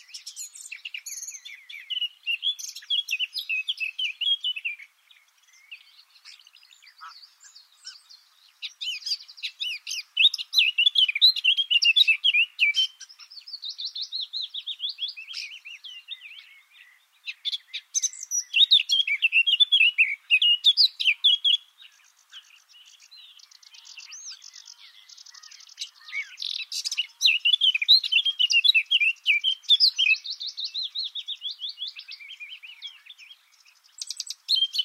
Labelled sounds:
Eurasian Blackcap (Sylvia atricapilla)
- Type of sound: song